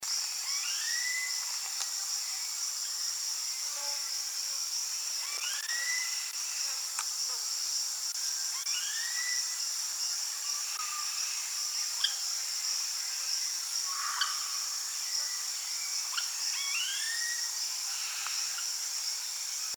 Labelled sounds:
Black-faced Cotinga (Conioptilon mcilhennyi)
- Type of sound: call
- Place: Noaya, Madre de Dios, Peru
- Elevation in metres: 280
- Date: 2005-11-19 15:30
- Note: Natural calls from two birds in lower branches in Ceiba at clearing edge. Often flying when vocalizing